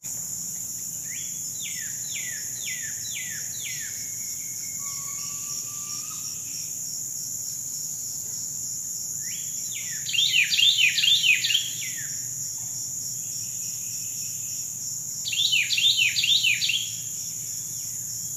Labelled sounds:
Carolina Wren (Thryothorus ludovicianus)
- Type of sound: song
- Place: Barataria Preserve, Jean Lafitte NHP, Jefferson Parish, Louisiana, United States
- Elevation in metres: 0
- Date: 2015-06-25 06:30
- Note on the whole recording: Recorded using an iPhone with Edutige EIM-001 i-Mic. The habitat was a flooded cypress-tupelo swamp